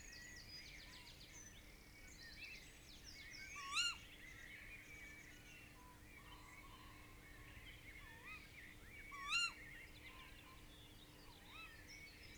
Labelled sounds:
Little Owl (Athene noctua)